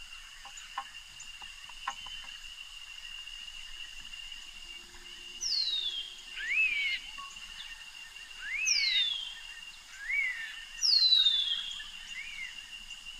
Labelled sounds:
Slender-billed Greenbul (Stelgidillas gracilirostris)